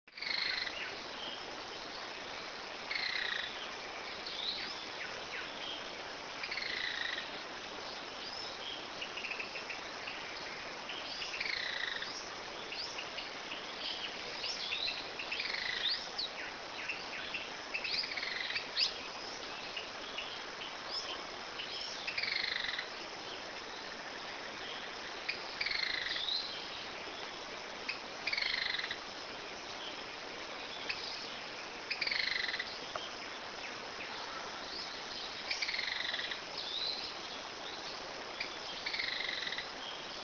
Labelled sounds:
Helmeted Pygmy Tyrant (Lophotriccus galeatus)
- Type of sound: song
- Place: Antiga Pousada do Gugu, ESEC Terra do Meio, Altamira/PA, Brazil
- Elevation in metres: 186
- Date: 2008-05-05 09:19